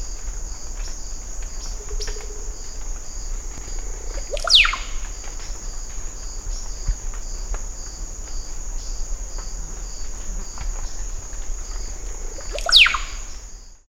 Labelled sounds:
Russet-backed Oropendola (Psarocolius angustifrons)
- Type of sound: Song